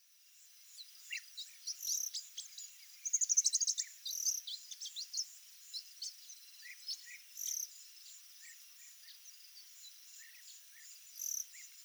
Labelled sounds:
Pin-tailed Whydah (Vidua macroura)
- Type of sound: song
- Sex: male
- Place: Mbuela, Kisantu, Bas-Congo, Congo (Democratic Republic)
- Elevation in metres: 550
- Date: 2017-03-26 07:30
- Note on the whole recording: Male singing and calling, female nearby